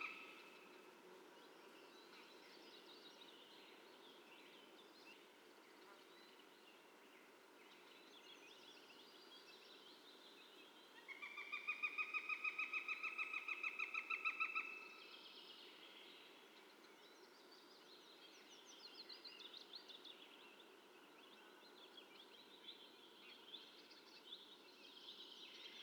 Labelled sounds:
Northern Goshawk (Accipiter gentilis)
- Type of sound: call